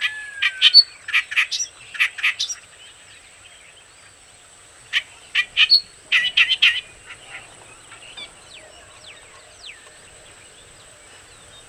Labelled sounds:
Clamorous Reed Warbler (Acrocephalus stentoreus)
- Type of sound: song